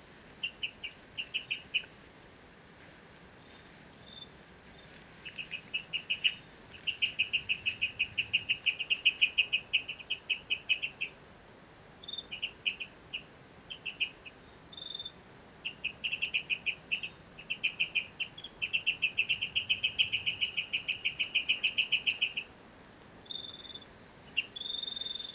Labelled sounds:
Black-headed Sibia (Heterophasia desgodinsi)